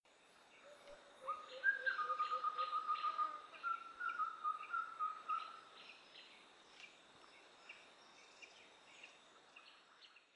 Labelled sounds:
Yellow-throated Nicator (Nicator vireo)
- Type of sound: song
- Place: Forêt d'Ebogo, Nyong-et-So, Cameroon
- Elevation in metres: 650
- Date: 2015-10-18 13:00